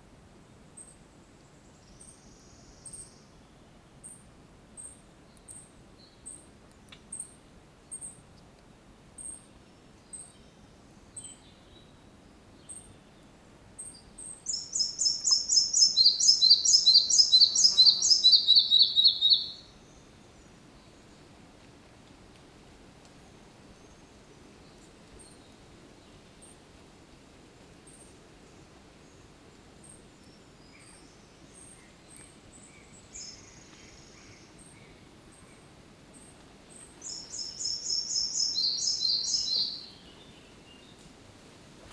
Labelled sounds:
Red-breasted Flycatcher (Ficedula parva)
- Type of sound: song